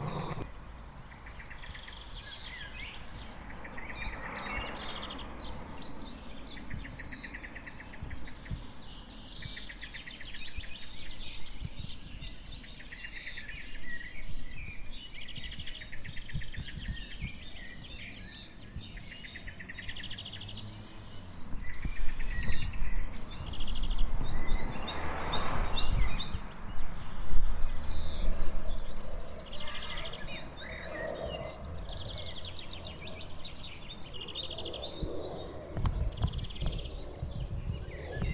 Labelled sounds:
European Serin (Serinus serinus)
- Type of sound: song